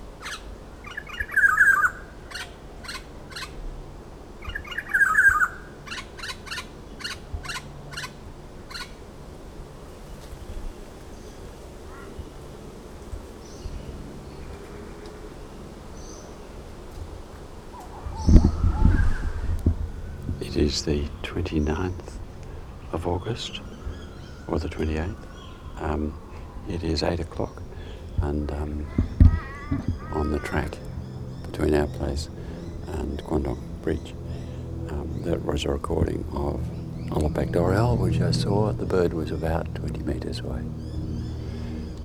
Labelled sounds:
Olive-backed Oriole (Oriolus sagittatus)
- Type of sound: song